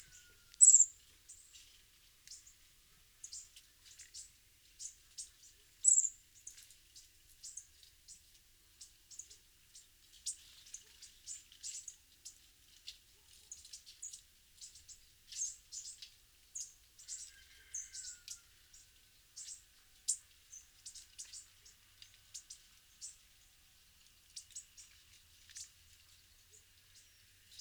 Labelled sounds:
American Bushtit (Psaltriparus minimus)
- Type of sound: call
- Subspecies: melanotis
- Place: San Augustin Etla, camino al bosque, Mexico
- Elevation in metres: 1900
- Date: 2020-12-19 10:00